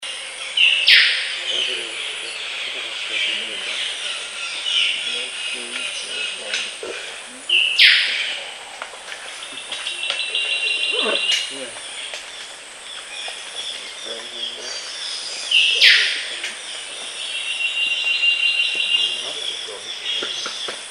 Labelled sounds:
Black-sided Robin (Poecilodryas hypoleuca)
- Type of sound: call
- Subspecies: hypoleuca
- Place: Elevala River, Western Province, Papua New Guinea
- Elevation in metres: 40
- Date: 2007-06-24 11:34
- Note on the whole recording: Ssp inferred from location only. People talking